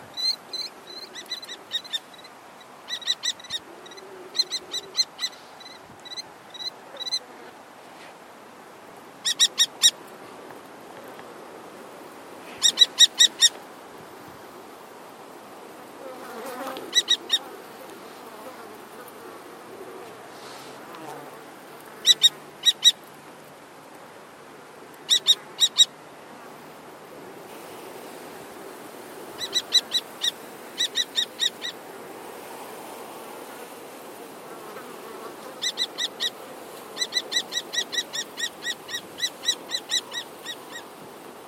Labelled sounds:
Rock Kestrel (Falco rupicolus)
- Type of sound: flight call
- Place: Grahamstown, Western District, Eastern Cape, South Africa
- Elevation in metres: 600
- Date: 2019-01-04 08:30
- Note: Bird calling from overhead and then circling around the area in a mountainous area covered in grasslands in mid summer